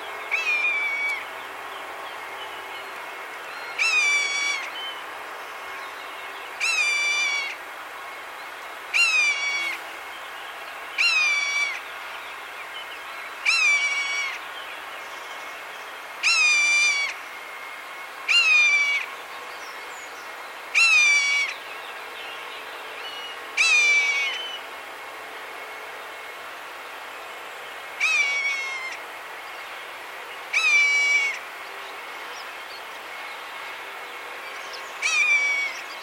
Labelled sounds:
Common Buzzard (Buteo buteo)
- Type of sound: call